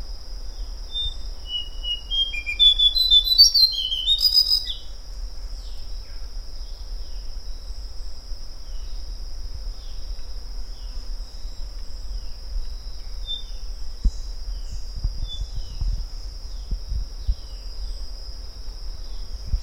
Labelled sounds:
Lesser Shortwing (Brachypteryx leucophris)
- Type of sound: song